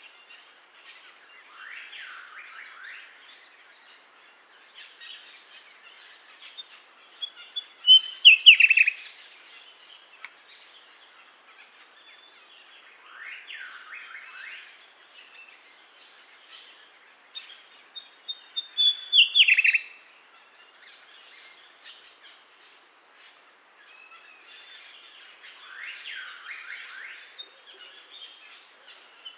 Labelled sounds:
Grey-bellied Tesia (Tesia cyaniventer)
- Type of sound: song